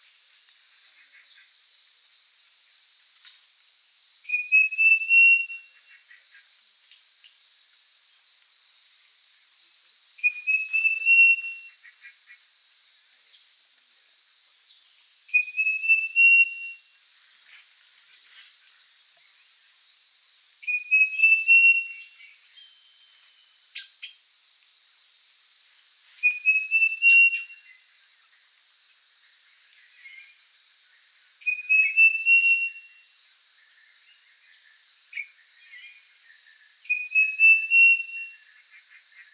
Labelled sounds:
Scaly-breasted Illadopsis (Illadopsis albipectus)
- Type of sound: song